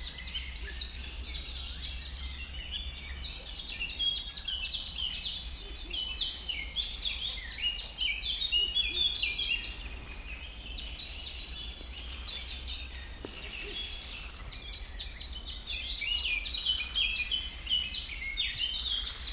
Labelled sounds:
Great Tit (Parus major)